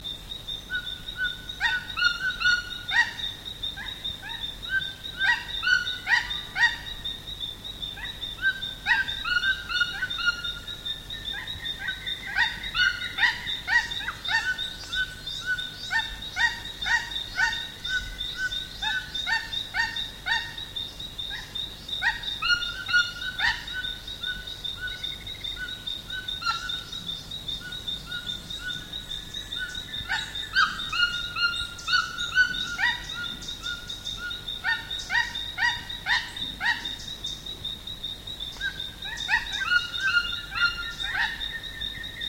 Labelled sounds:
White-throated Toucan (Ramphastos tucanus)
- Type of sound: song
- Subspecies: cuvieri
- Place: Rio Ipiri-Santa Elena confluence (Altamachi), Cochabamba Department, Bolivia
- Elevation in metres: 700
- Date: 2004-09-25 08:49
- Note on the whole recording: Two birds in canopy of semi-humid Andean foothill forest